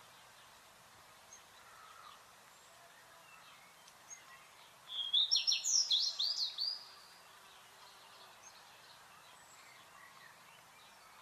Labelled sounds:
Common Redstart (Phoenicurus phoenicurus)
- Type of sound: song